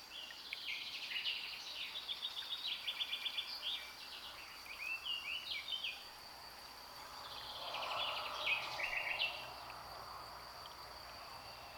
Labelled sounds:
Common Nightingale (Luscinia megarhynchos)
- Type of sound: song